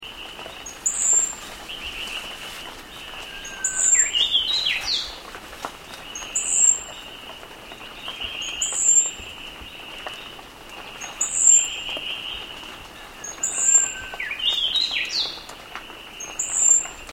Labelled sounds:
Long-tailed Bush Warbler (Locustella caudata)
- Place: Mount Polis, Luzon, Philippines
- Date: 2009-04-21 12:00
- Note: ssp caudatus